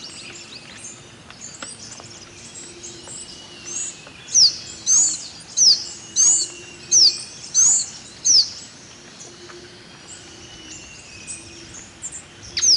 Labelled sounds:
Black-capped Hemispingus (Kleinothraupis atropileus)
- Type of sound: dawn song